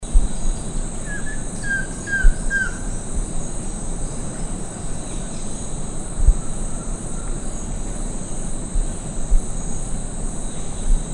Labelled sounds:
Collared Trogon (Trogon collaris)
- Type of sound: song
- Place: Pousada Rio Azul, PA, Brazil
- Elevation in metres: 210
- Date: 2008-05-16 14:52